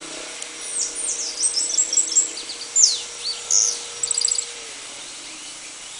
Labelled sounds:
Shiny Cowbird (Molothrus bonariensis)
- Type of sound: flight call, song
- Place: Vidal Ramos, Santa Catarina, Brazil
- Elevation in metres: 360
- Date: 2011-08-22 11:24